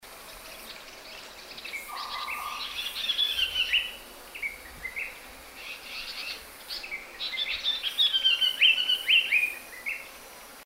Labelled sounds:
Malagasy Paradise Flycatcher (Terpsiphone mutata)
- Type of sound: song
- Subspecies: mutata
- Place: Berenty Reserve, Toliara Prov., Madagascar
- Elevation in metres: 160
- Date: 2013-12-11 08:30